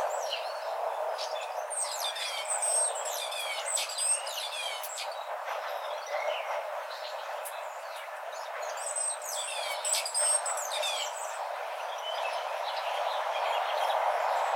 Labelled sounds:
Great Tit (Parus major)
- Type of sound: song